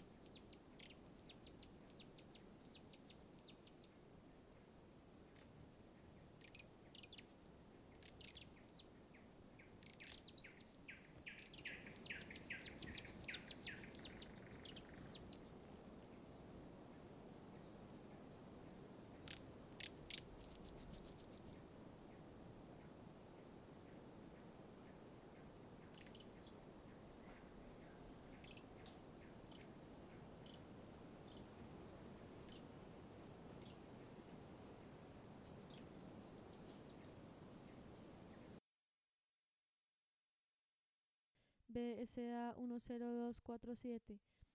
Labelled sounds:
Tyrian Metaltail (Metallura tyrianthina)